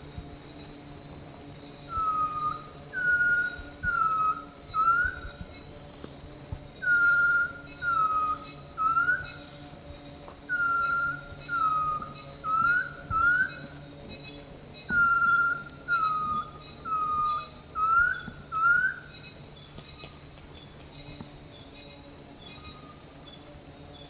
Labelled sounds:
Tawny-faced Quail (Rhynchortyx cinctus)
- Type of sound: song